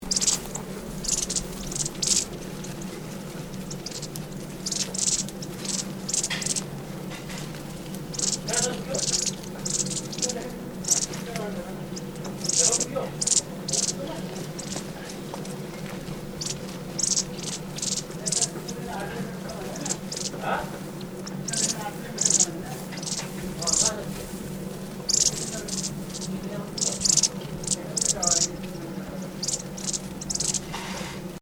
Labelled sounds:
Golden-breasted Fulvetta (Lioparus chrysotis)
- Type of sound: song
- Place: Bompu, Arunachal Pradesh, India
- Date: 2009-02-15